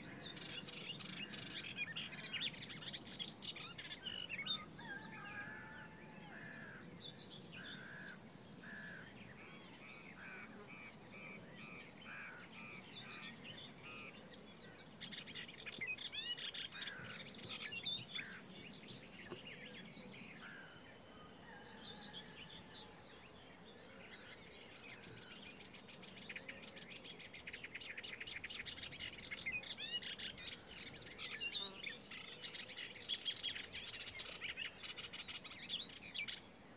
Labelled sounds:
Melodious Warbler (Hippolais polyglotta)
- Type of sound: song